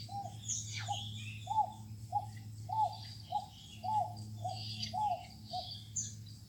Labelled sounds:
Bar-shouldered Dove (Geopelia humeralis)
- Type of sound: call
- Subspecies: inexpectata
- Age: adult
- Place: Muirhead, City of Darwin, Northern Territory, Australia
- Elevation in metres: 20
- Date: 2021-12-08 07:43